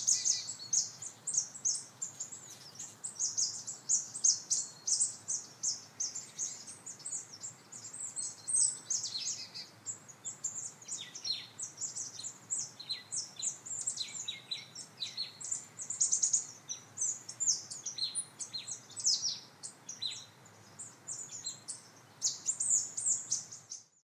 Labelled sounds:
Marsh Tit (Poecile palustris)
- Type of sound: call